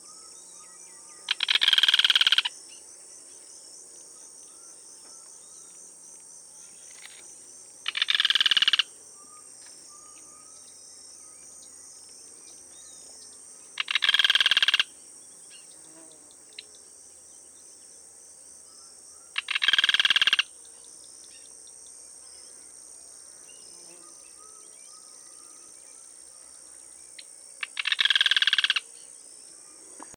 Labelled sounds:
Yellow-chinned Spinetail (Certhiaxis cinnamomeus)
- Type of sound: song